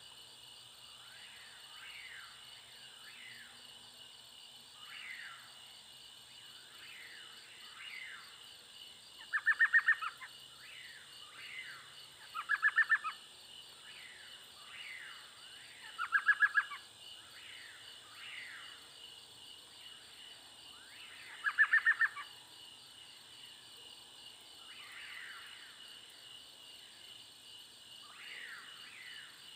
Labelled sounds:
Elf Owl (Micrathene whitneyi)
- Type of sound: song